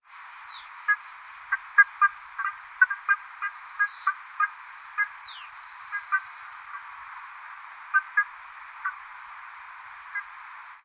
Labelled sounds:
Andean Ibis (Theristicus branickii)
- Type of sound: call
- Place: Apaya-Andamarca road, Junín, Peru
- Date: 2008-08-06 11:00
- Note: ID certainty 100%. (Archiv. tape 538 side A track 51 seq. A)